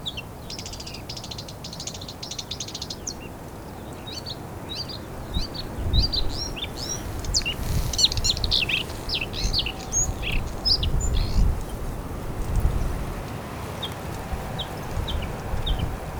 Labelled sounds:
Bluethroat (Luscinia svecica)
- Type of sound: song